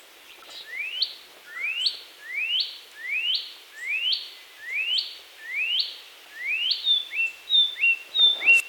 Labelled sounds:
Leaden Flycatcher (Myiagra rubecula)
- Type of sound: call
- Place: Yerranderie, Wollondilly Shire Council, New South Wales, Australia
- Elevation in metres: 600
- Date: 2016-11-26 09:00